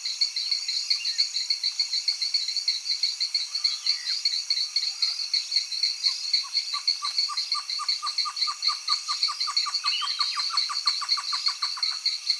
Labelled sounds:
Great Antshrike (Taraba major)
- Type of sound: song